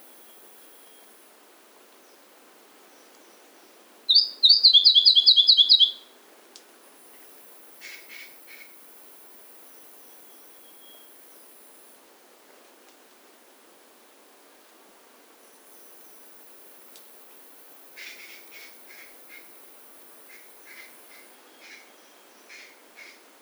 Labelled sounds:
White-spectacled Warbler (Phylloscopus intermedius)